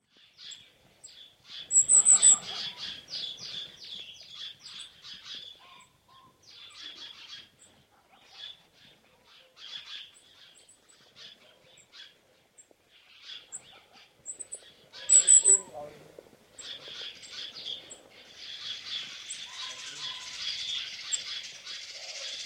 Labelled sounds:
Goldcrest (Regulus regulus)
- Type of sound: call
- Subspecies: japonensis
- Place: Muraviovka Park, Russian Federation
- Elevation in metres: 120
- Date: 2016-04-23 18:46